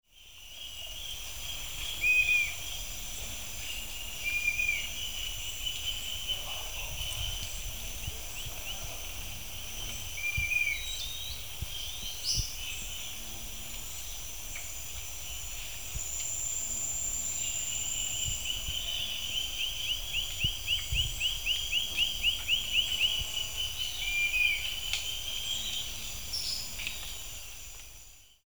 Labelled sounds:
Yellow-crowned Tyrannulet (Tyrannulus elatus)
- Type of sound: call
- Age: adult
- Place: Caracaraí, Roraima, Brazil
- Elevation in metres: 50
- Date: 2022-01-10 08:40